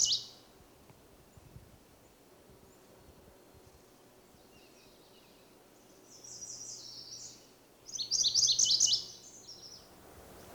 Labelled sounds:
MacGillivray's Warbler (Geothlypis tolmiei)
- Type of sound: song